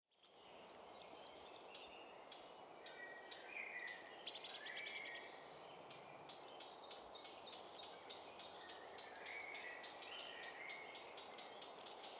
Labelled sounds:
Short-toed Treecreeper (Certhia brachydactyla)
- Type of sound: song
- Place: Belvis, Aude, Occitanie, France
- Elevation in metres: 1000
- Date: 2023-04-09 13:55